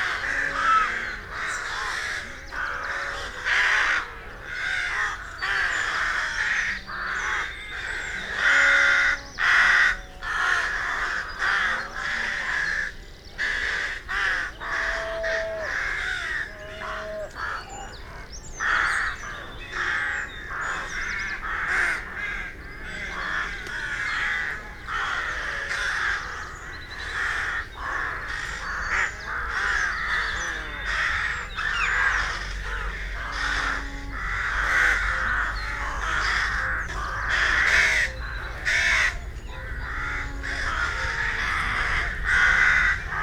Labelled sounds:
Rook (Corvus frugilegus)